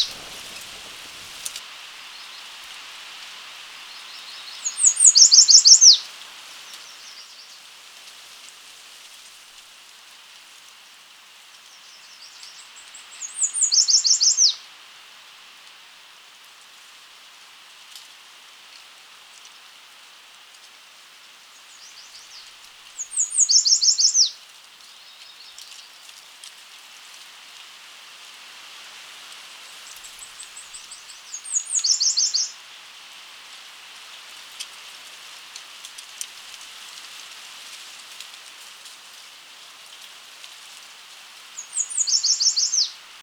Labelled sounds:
American Yellow Warbler (Setophaga aestiva)
- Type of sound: song